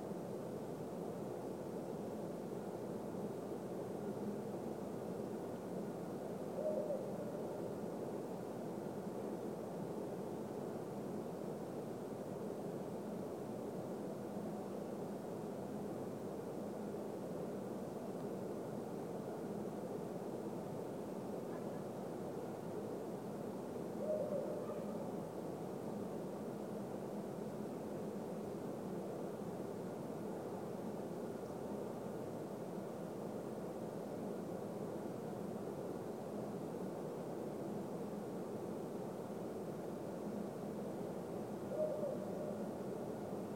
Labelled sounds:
Himalayan Owl (Strix nivicolum)
- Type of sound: song